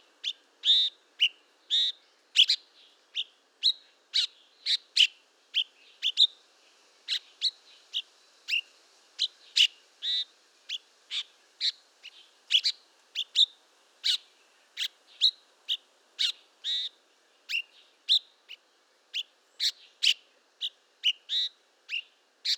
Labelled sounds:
Chestnut Bulbul (Hemixos castanonotus)
- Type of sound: song